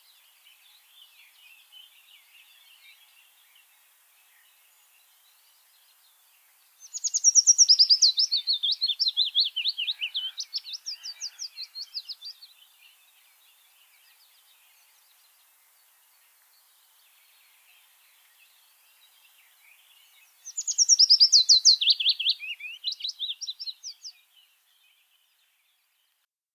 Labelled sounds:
Willow Warbler (Phylloscopus trochilus)
- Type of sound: song